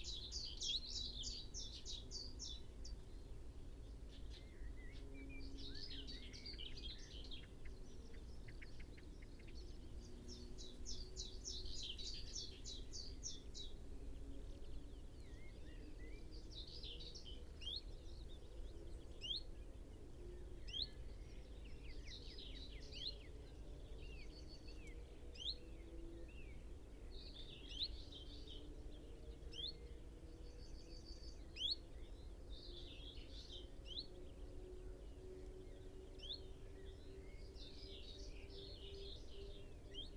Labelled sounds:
Common Chiffchaff (Phylloscopus collybita)